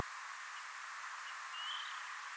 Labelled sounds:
Water Rail (Rallus aquaticus)
- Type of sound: flight call
- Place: Maarn, Utrechtse Heuvelrug, Utrecht, Netherlands
- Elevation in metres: 10
- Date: 2018-03-26 22:00